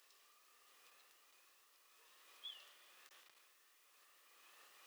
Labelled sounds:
Little Ringed Plover (Charadrius dubius)
- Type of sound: nocturnal flight call
- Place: Plaça Vila VNG - Catalunya, Spain
- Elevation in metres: 20
- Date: 2023-03-14 00:31